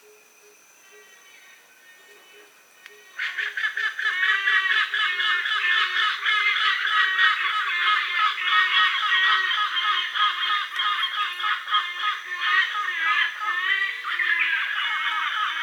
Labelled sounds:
Yellow-casqued Hornbill (Ceratogymna elata)